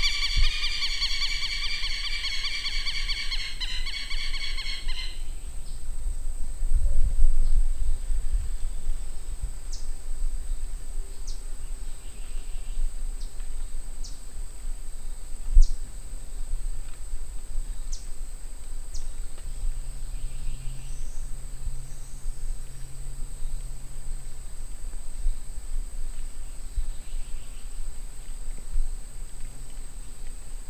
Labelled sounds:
Southern Lapwing (Vanellus chilensis)
- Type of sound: Song